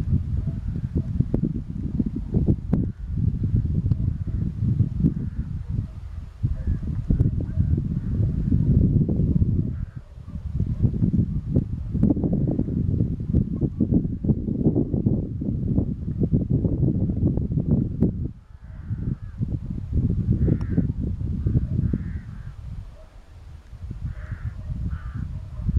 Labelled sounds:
Whooper Swan (Cygnus cygnus)
- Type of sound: flight call